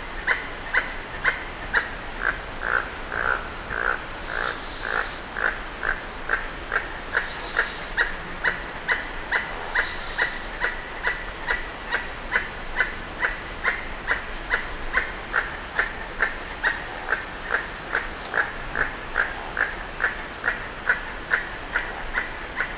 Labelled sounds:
Grey-throated Toucanet (Aulacorhynchus griseigularis)